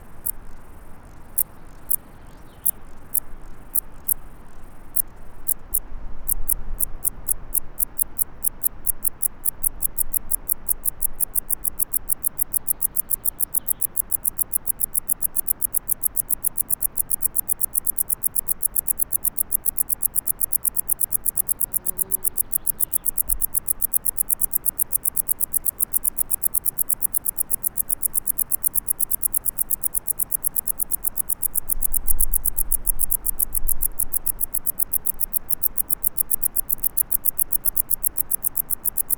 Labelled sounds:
Decticus albifrons
- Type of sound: calling song
- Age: adult
- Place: Arrondissement de Briançon (near Abriès-Ristolas), Hautes-Alpes, Provence-Alpes-Côte d'Azur, France
- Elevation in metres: 1800
- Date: 2023-07-26 13:30